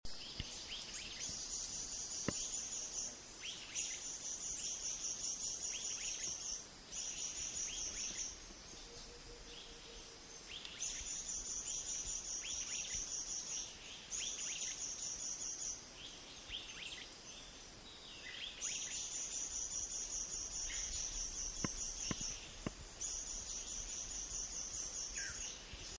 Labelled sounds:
White-throated Hummingbird (Leucochloris albicollis)
- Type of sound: song
- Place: São Miguel Arcanjo, São Paulo, Brazil
- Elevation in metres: 650
- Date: 2014-03-02 08:00